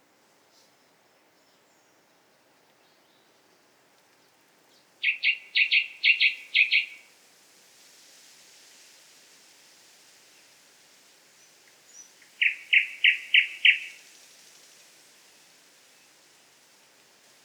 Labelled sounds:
Thrush Nightingale (Luscinia luscinia)
- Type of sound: song